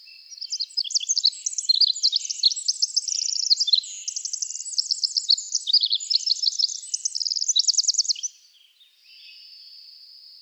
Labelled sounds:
Pacific Wren (Troglodytes pacificus)
- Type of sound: song